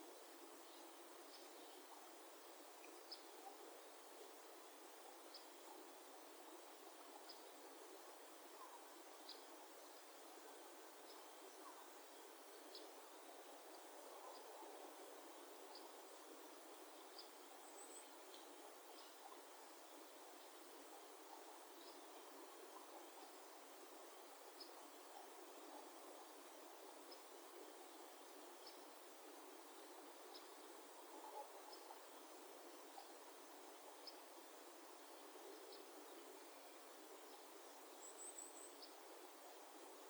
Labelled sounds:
Goldcrest (Regulus regulus)
- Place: Bobingen / Schwettinger -in Bayern, Germany
- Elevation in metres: 516
- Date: 2018-11-09